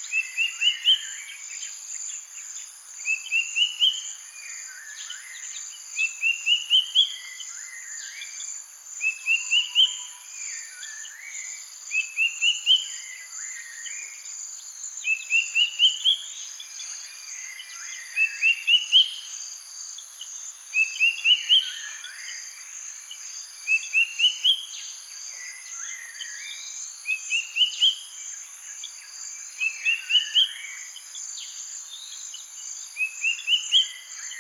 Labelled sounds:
Square-tailed Drongo-Cuckoo (Surniculus lugubris)
- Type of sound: song